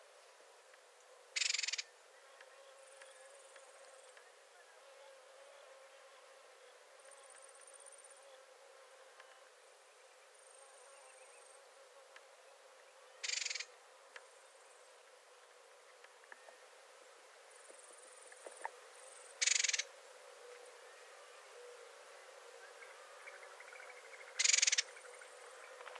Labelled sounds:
Antillean Piculet (Nesoctites micromegas)
- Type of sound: call
- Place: Distrito Municipal de Mencía, Pedernales, Pedernales, Dominican Republic
- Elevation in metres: 1000
- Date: 2016-03-19 11:00